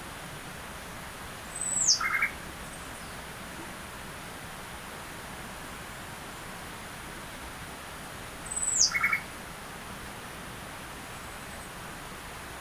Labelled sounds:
Bay Wren (Cantorchilus nigricapillus)